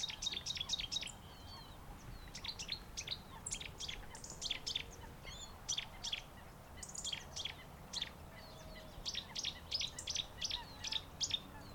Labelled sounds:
Cetti's Warbler (Cettia cetti)
- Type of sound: song